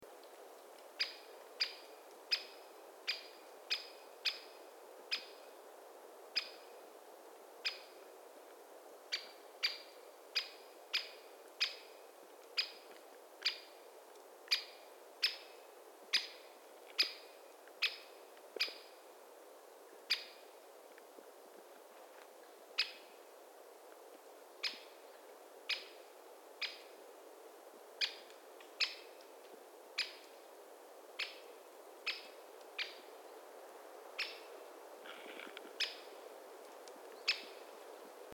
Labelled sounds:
Great Spotted Woodpecker (Dendrocopos major)
- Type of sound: call
- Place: Hajnówka, Hajnówka County, Podlaskie Voivodeship, Poland
- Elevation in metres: 190
- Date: 2013-03-31 09:45
- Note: Bird not seen directly though withing a minute after recording two were present. No otehr wp'ss seen, id should be safe